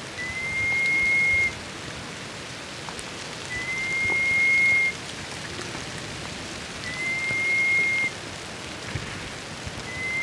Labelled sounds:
Bicolored Antpitta (Grallaria rufocinerea)
- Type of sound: song